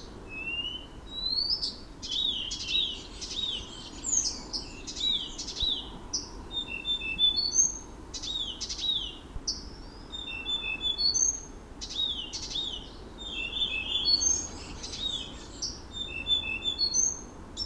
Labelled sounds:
Blyth's Reed Warbler (Acrocephalus dumetorum)
- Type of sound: song